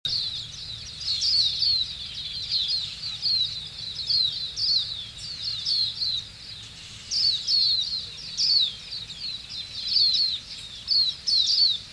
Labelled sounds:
Chestnut-flanked White-eye (Zosterops erythropleurus)
- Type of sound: call, flight call
- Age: adult
- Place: Laotieshan, Liaoning, China
- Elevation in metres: 160
- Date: 2019-09-23 06:37